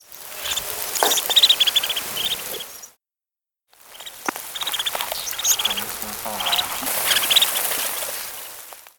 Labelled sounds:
Snow Bunting (Plectrophenax nivalis)
- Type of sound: call
- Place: Malga San Giorgio, Lessinia, Verona, Veneto, Italy
- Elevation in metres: 1500
- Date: 2012-02-12 14:00